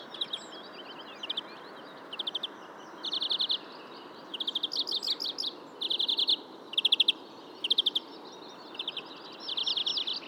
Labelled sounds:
European Greenfinch (Chloris chloris)
- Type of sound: song
- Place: Ängsbacka, Umeå Municipality, Västerbottens län, Sweden
- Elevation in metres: 0
- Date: 2018-05-22 06:30